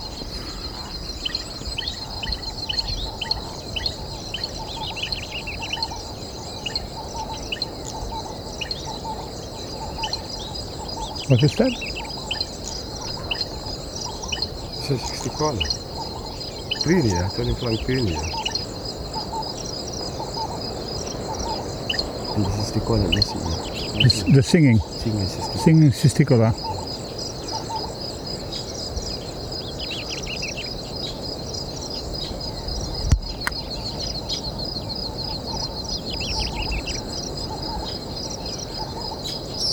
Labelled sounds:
Singing Cisticola (Cisticola cantans)
- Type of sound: call
- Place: Tujereng Woodland, Gambia
- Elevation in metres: 20
- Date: 2018-10-19 08:30